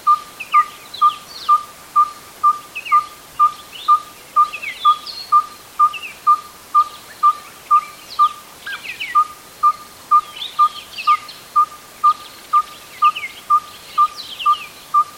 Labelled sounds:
Red-fronted Tinkerbird (Pogoniulus pusillus)